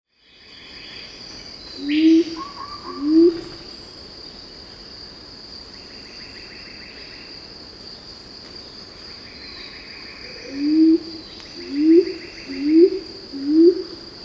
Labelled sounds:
Superb Fruit Dove (Ptilinopus superbus)
- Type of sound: song
- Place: Paluma Range National Park, Queensland, Australia
- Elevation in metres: 900
- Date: 2022-02-11 08:30